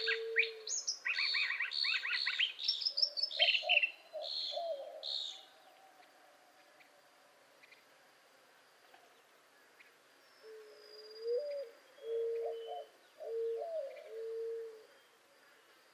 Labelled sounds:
Curve-billed Thrasher (Toxostoma curvirostre)
- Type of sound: song